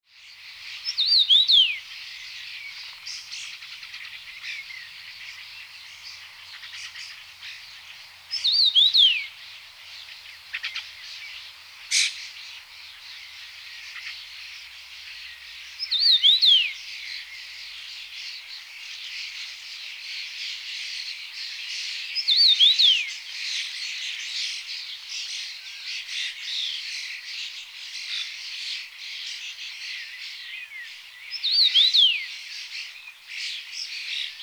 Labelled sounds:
Common Rosefinch (Carpodacus erythrinus)
- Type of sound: song
- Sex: male
- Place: Ryds ängar, Skövde Västra Götalands län, Sweden
- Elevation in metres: 170
- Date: 1965-06-12 00:00